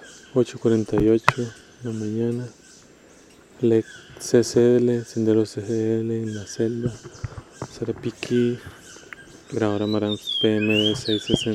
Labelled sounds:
Indigotykknebb (Cyanocompsa cyanoides)
- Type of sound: song